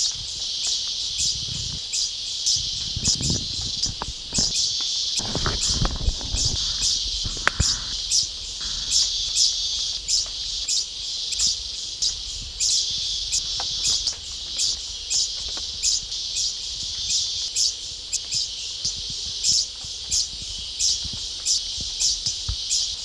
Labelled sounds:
Long-billed Hermit (Phaethornis longirostris)
- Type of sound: song